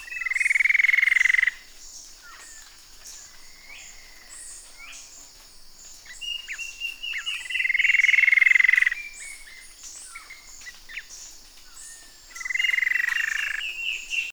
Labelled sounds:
Spot-backed Antwren (Herpsilochmus dorsimaculatus)